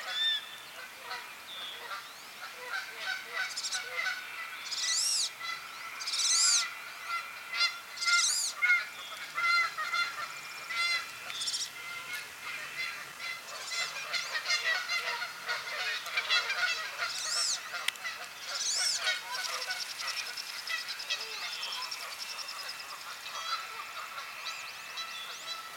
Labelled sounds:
Wood Duck (Aix sponsa)
- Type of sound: call